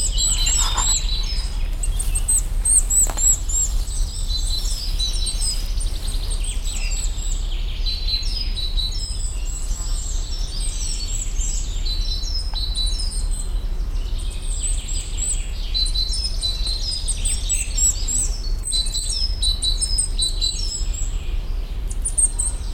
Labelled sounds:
Eurasian Nuthatch (Sitta europaea)
- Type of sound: call